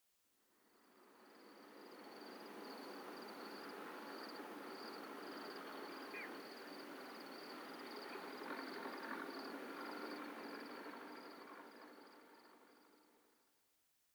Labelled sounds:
Little Bittern (Ixobrychus minutus)
- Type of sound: flight call, nocturnal flight call
- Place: Gmina Przemęt, wolsztyński, wielkopolskie, Poland
- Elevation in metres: 60
- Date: 2019-06-05 01:00